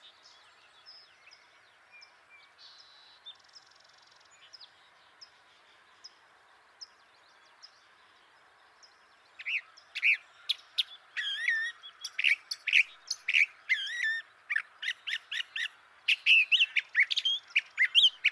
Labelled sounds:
California Thrasher (Toxostoma redivivum)
- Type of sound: song